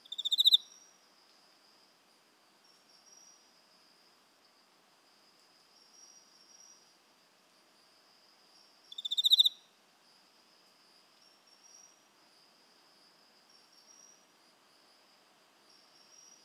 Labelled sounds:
Teleogryllus emma
- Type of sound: calling song